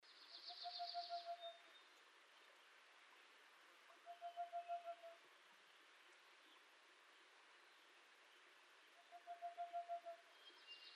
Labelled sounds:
Whiskered Screech Owl (Megascops trichopsis)
- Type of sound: song
- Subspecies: aspersus
- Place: Rucker Canyon, Chiricahua Mountains, United States
- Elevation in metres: 1800
- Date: 2015-05-30 19:02
- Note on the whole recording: Had been singing off and on since 5:15 p.m.; still quite light now, with sun still on the high cliffs; probably the same bird as the highly energized recordings (three of them) after 19:50, but there are two pairs near each other (hence the high energy levels), and I was not quite sure who was who